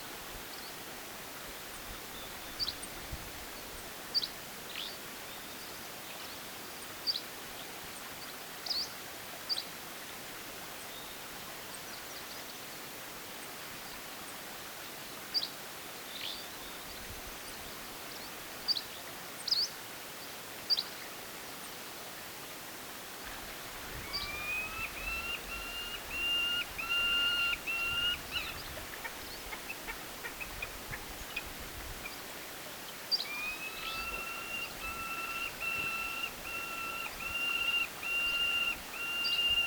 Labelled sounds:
American Dusky Flycatcher (Empidonax oberholseri)
- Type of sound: song